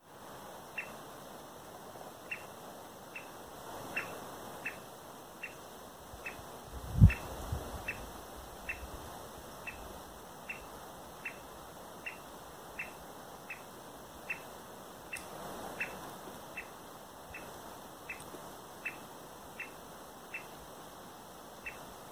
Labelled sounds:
American Three-toed Woodpecker (Picoides dorsalis)
- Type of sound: call
- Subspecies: dorsalis
- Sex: male
- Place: Divide, Teller County, Colorado, United States
- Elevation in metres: 3100
- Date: 2018-01-19 11:04
- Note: Perched on the trunk at the top of a tall dead spruce (unidentified) in a mostly spruce forest. Sat there for over 5 minutes repeating this same call. The recording had only small background noise reductions performed